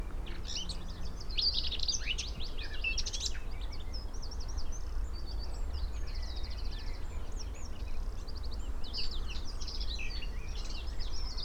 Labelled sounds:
Eurasian Blackcap (Sylvia atricapilla)
- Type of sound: song
- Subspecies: atricapilla
- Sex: male
- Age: adult
- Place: Ryedale District (near West Lutton), North Yorkshire, England, United Kingdom
- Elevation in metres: 90
- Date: 2022-05-18 07:20
- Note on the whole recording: Blackcap song ... xlr SASS on tripod to ZoomH5 ... time edited unattended extended recording ... background noise